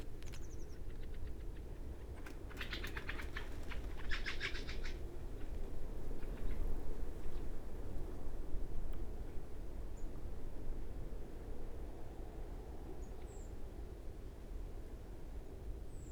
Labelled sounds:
Fieldfare (Turdus pilaris)
- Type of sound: call, flight call
- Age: adult
- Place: Ryedale District (near West Lutton), North Yorkshire, England, United Kingdom
- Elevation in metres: 100
- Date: 2022-01-05 07:59